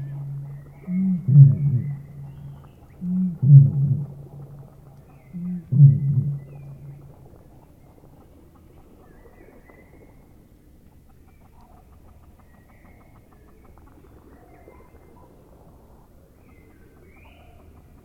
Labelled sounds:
Eurasian Bittern (Botaurus stellaris)
- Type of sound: song